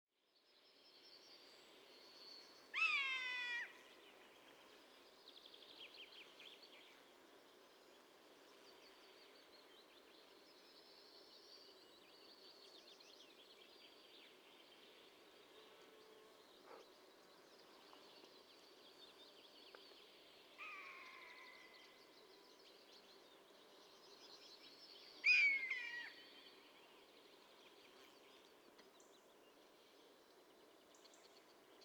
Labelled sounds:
Common Buzzard (Buteo buteo)
- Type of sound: alarm call, begging call
- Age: juvenile
- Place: Eskilmossen, Almnäs Hjo Västra Götalands län, Sweden
- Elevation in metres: 220
- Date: 2016-07-07 07:27
- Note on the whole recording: Alarm call of adult at end